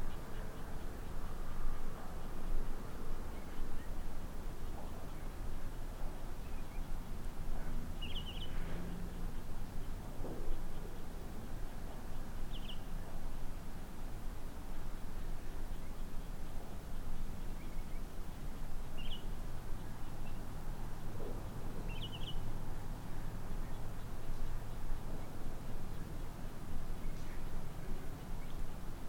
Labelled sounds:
Pine Grosbeak (Pinicola enucleator)
- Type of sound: call